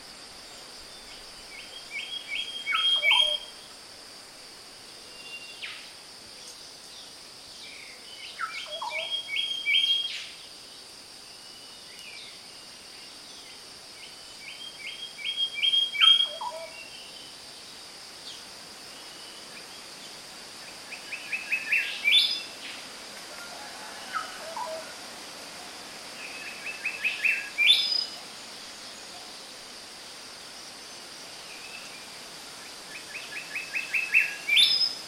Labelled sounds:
Wallacean Whistler (Pachycephala arctitorquis)
- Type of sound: song
- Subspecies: kebirensis
- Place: Lakawahi area, southern peninsula, Romang Island, Indonesia
- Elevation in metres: 300
- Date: 2010-10-19 09:30